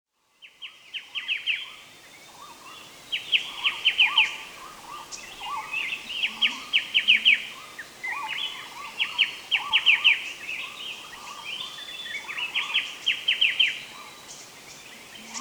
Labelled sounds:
Dalat Shrike-babbler (Pteruthius annamensis)
- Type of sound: song
- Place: Mount Lang Bian, Vietnam
- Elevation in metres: 2000